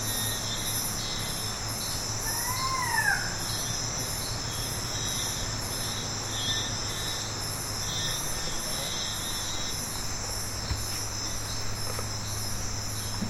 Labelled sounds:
Black-and-white Owl (Strix nigrolineata)
- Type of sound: call
- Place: Rio Palenque, Patricia Pilar, Los Rios, Ecuador
- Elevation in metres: 180
- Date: 2014-02-23 19:30